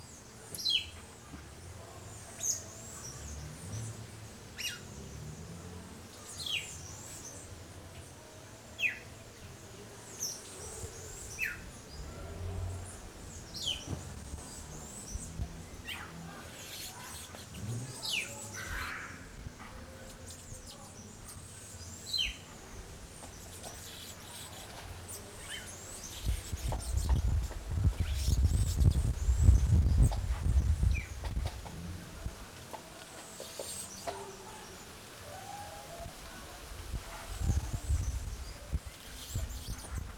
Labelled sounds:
Pearly-eyed Thrasher (Margarops fuscatus)
- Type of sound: song
- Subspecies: fuscatus
- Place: Windwardside, Saba, Netherlands
- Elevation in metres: 420
- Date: 2013-02-24 16:05
- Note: Daphne cottage. Loud but close. Some wind and background noise. Also note 3 examples of muffled song-type from BANA beginning at 0:16. Likely some adjusting of volume during recording/wind